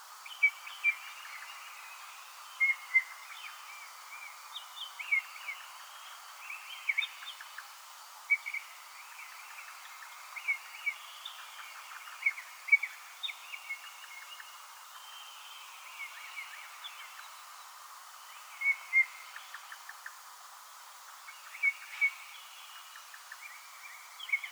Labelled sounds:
Black-breasted Thrush (Turdus dissimilis)
- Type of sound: song